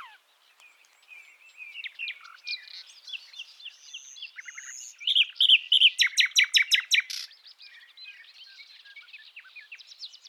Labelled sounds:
Common Nightingale (Luscinia megarhynchos)
- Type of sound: song